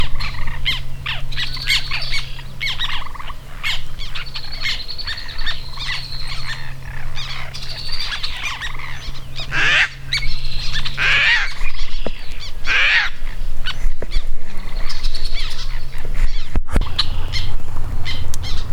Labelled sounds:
Black Tern (Chlidonias niger)
- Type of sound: call
- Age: adult
- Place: Ogontz Bay Boat Launch, Delta County, Michigan, United States
- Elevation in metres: 180
- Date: 2023-05-31 09:30
- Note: Unmodified recording of four Black Terns (six seen later) in probable courtship, with grates representing aggressive vocalizations. Two other recordings of the same birds: XC806290 and XC806305